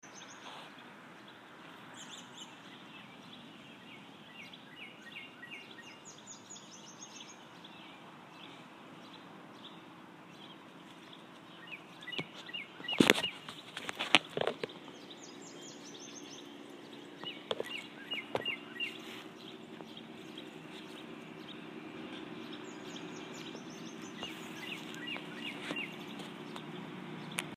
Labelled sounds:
Nashville Warbler (Leiothlypis ruficapilla)
- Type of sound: song
- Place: Illinois (near Springfield), Sangamon County, Illinois, United States
- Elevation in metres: 170
- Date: 2015-05-05 08:00
- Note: This is some species of warbler singing, but I'm not sure which